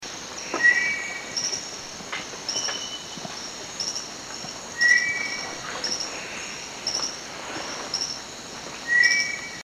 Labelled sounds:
Cinereous Tinamou (Crypturellus cinereus)
- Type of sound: song?
- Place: Explornapo Lodge, Napo River, Loreto, Peru
- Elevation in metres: 120
- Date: 2004-08-11
- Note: I never heard doing this kind of vocalization